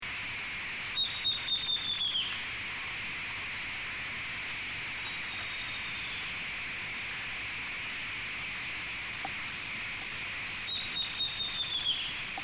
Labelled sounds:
Southern Chestnut-tailed Antbird (Sciaphylax hemimelaena)
- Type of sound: song
- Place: Sachavacayoc Lodge, Tambopata, Peru
- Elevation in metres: 300